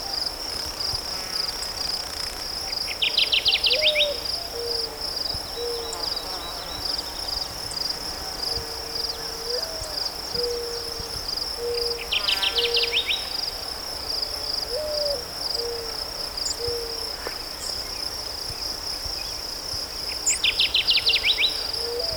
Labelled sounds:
Kirtland's Warbler (Setophaga kirtlandii)
- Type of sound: song